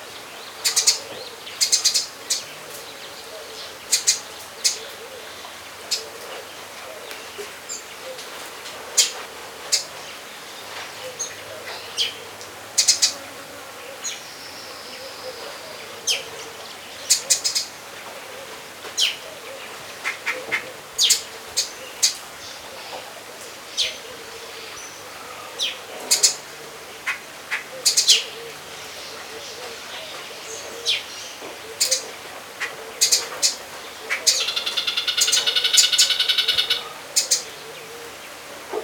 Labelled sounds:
Black-bellied Sunbird (Cinnyris nectarinioides)
- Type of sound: call